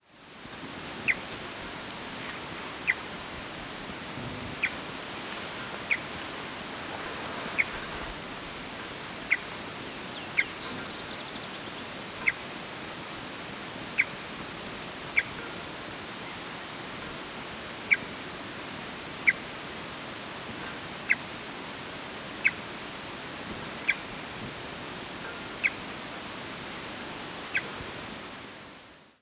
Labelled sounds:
Western Meadowlark (Sturnella neglecta)
- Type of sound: call
- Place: CR 10, Moffat County, Colorado, United States
- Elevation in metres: 2000
- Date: 2021-06-20 5:58